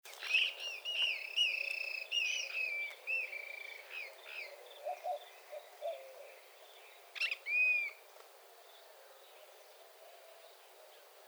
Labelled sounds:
Dusky-capped Flycatcher (Myiarchus tuberculifer)
- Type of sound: call
- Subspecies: olivascens
- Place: Portal, Arizona, United States
- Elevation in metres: 1400
- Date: 2012-06-22 05:32
- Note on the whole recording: interaction involving four adults (not sure what is going on); this the second recording of them, which was further divided, this being the 1st part of the 2nd recording